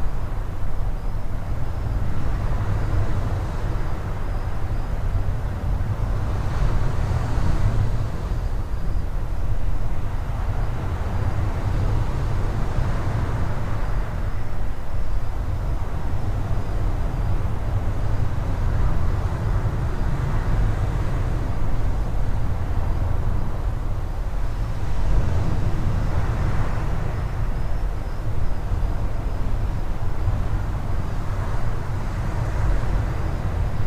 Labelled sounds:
White-rumped Swift (Apus caffer)